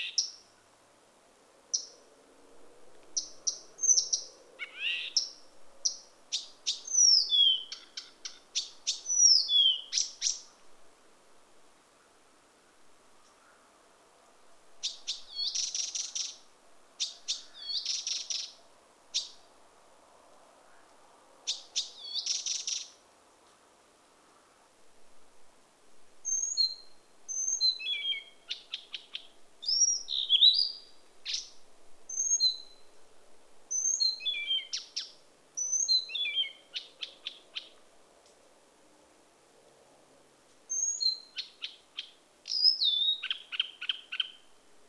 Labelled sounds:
Blyth's Reed Warbler (Acrocephalus dumetorum)